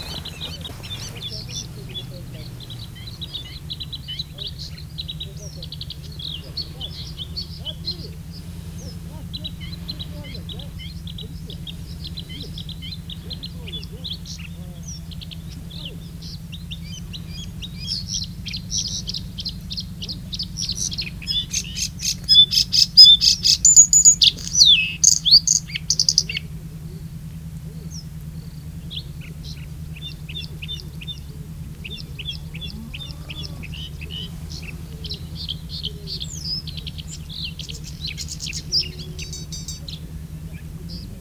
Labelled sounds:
Bluethroat (Luscinia svecica)
- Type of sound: song